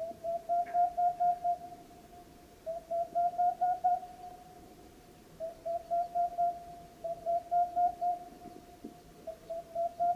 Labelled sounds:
Boreal Owl (Aegolius funereus)